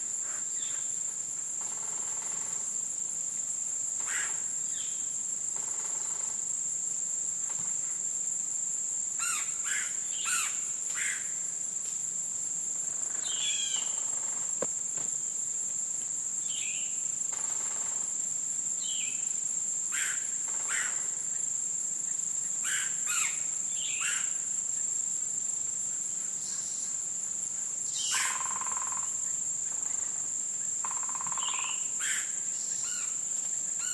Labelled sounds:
Red-headed Woodpecker (Melanerpes erythrocephalus)